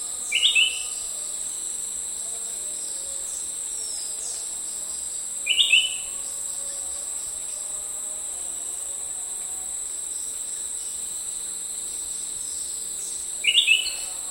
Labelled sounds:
Spectacled Bulbul (Ixodia erythropthalmos)
- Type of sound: call
- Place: Borneo Nature Lodge, Kota Kinabatangan, Sabah, Borneo, Malaysia
- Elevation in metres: 10
- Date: 2013-08-22 12:30